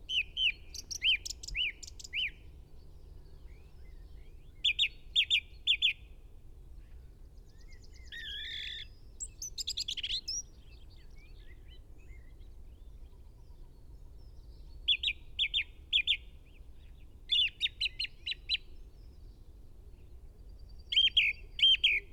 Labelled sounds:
Song Thrush (Turdus philomelos)
- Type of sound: song